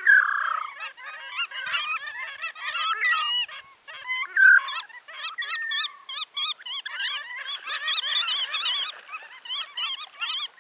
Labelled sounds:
Hooded Grebe (Podiceps gallardoi)